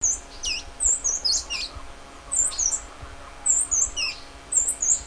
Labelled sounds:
Streak-throated Hermit (Phaethornis rupurumii)
- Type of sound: song
- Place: Amajari, Roraima, Brazil
- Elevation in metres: 950
- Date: 2018-01-29 07:30